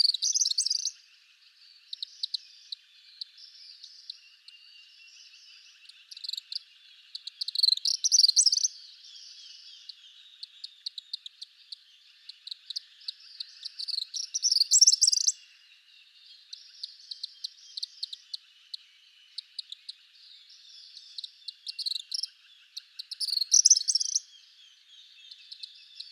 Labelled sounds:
Tropical Kingbird (Tyrannus melancholicus)
- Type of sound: dawn song